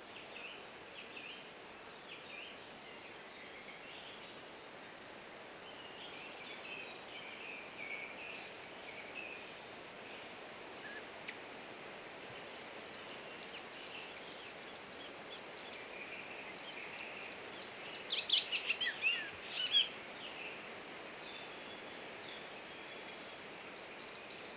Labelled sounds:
Icterine Warbler (Hippolais icterina)
- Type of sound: song